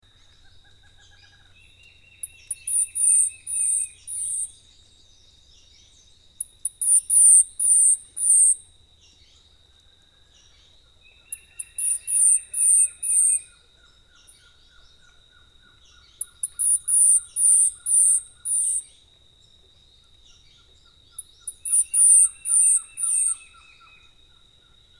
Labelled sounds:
Pectoral Sparrow (Arremon taciturnus)
- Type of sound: song
- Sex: male
- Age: adult
- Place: Lençóis, Chapada Diamantina, Bahia, Brazil
- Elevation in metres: 440
- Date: 2020-07-25 08:00